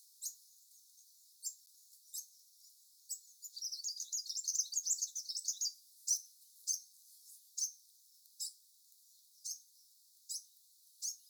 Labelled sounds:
Regal Sunbird (Cinnyris regius)
- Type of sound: call, song
- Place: Busongora, Kasese, Western Region, Uganda
- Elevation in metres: 2100
- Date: 2017-04-15 09:52
- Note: Habitat: Edge of bamboo zone with untouched tropical rainforest. Recording modifications: Highpass filter, unsuitable parts cut out of audiofragment, soundtrack was normalised